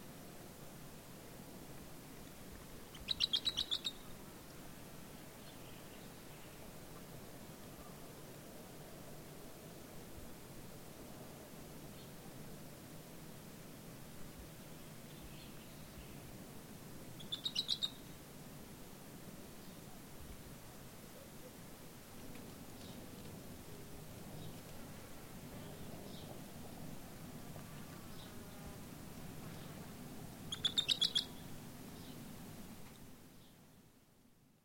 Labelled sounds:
Scale-throated Earthcreeper (Upucerthia dumetaria)
- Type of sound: song